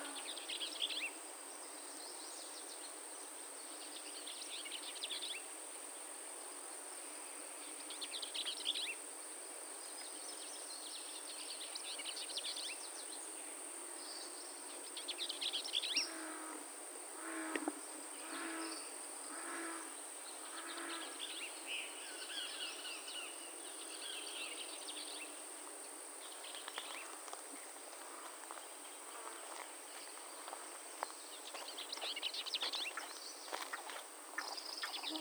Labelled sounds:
Yellow-billed Cuckoo (Coccyzus americanus)
- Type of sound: call